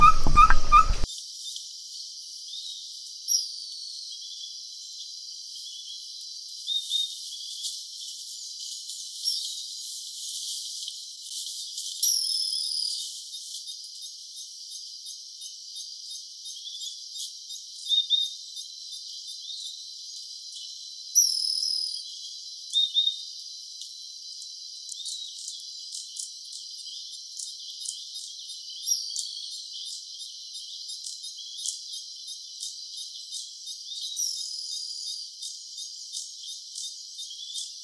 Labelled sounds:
Plain Inezia (Inezia inornata)
- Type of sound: song
- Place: Guajará-Mirim, RO, Brazil
- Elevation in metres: 130
- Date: 2014-08-07 08:30
- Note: Canopy of varzea forest, mobbing a ferruginous pigmy-owl. Recording filtered, and intervals between sequences reduced